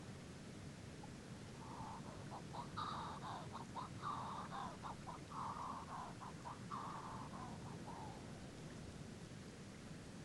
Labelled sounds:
Manx Shearwater (Puffinus puffinus)
- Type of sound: nocturnal flight call
- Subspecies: puffinus
- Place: Derrynafinnia, County Cork, Ireland
- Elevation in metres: 0
- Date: 2022-05-21 23:01